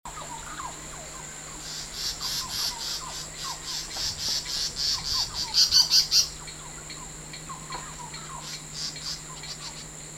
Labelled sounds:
Manus Monarch (Symposiachrus infelix)
- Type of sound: call?
- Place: Manus Island, Admiralty Islands, Bismarck Archipelago, Papua New Guinea
- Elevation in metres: 200
- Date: 2008-09-05 12:00